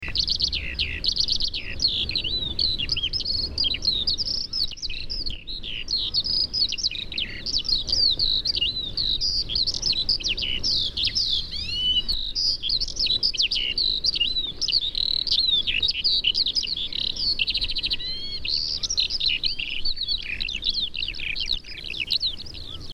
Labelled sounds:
Eurasian Skylark (Alauda arvensis)
- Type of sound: song
- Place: Sweden Fysingen, Uppland, Sweden
- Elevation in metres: 0
- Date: 2007-06-08 06:20